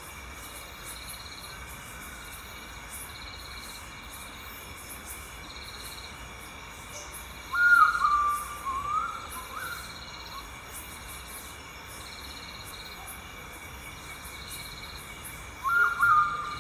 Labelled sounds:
Oriental Bay Owl (Phodilus badius)
- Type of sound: song